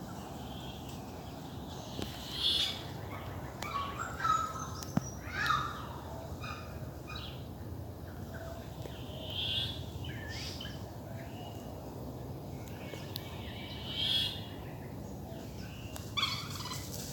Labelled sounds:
Shining Flycatcher (Myiagra alecto)
- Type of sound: call
- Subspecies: melvillensis
- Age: adult
- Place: Moth Block (Casuarina Coastal Reserve Land Care Group) (near Tiwi), Darwin Municipality, Northern Territory, Australia
- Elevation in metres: 10
- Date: 2021-08-13 07:37
- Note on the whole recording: territorial vocalisations